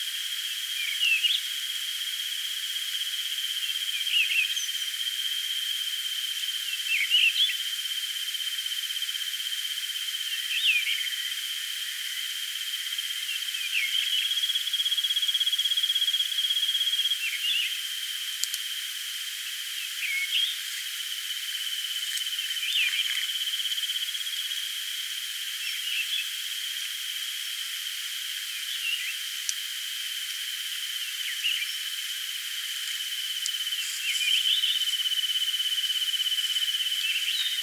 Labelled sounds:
Cape Robin-Chat (Cossypha caffra)
- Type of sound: song
- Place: Banda-cottage, forest edge, agricultur landscape, Mafwemiro forest, Mpwapwa, Dodoma Region, Tanzania
- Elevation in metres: 1864
- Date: 2019-06-18 06:16